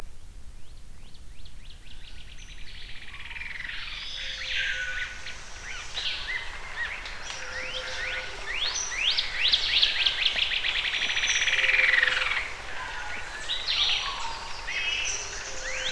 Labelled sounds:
Cinereous Antshrike (Thamnomanes caesius)
- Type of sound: song
- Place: Lower Rio Caura area, Bolivar, Venezuela
- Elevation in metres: 50
- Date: 1997-03-27 07:30
- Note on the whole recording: ID certainty 100%. (Archiv. tape 55 side B track 27 seq. A)